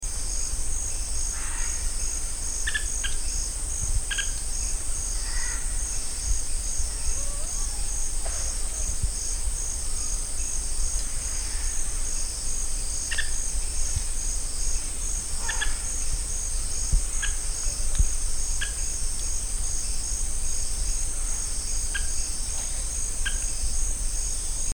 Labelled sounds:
Flammulated Bamboo Tyrant (Hemitriccus flammulatus)
- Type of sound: call, song
- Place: Amazon Manu Lodge, Peru
- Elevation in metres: 280
- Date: 2005-10-29 16:00